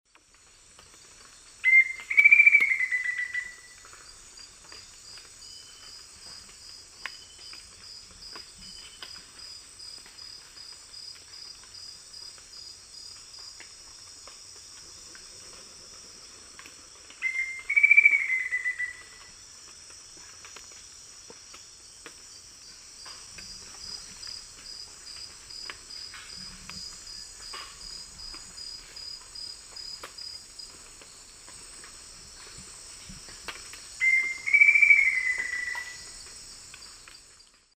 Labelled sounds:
Black-faced Antthrush (Formicarius analis)
- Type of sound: song
- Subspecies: zamorae
- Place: Sucumbíos: 'Sacha Lodge', n bank Río Napo, Ecuador
- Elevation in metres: 220